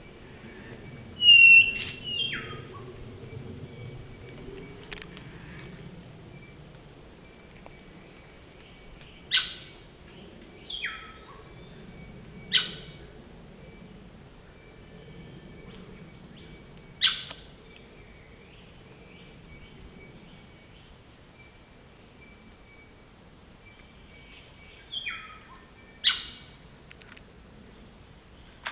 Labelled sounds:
Tooth-billed Bowerbird (Scenopoeetes dentirostris)
- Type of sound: song